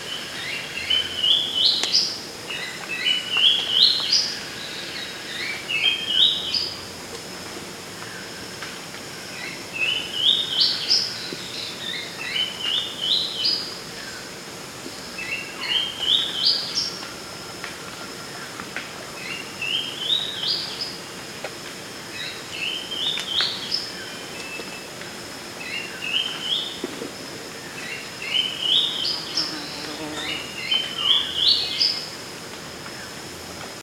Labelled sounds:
Grey-throated Leaftosser (Sclerurus albigularis)
- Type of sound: song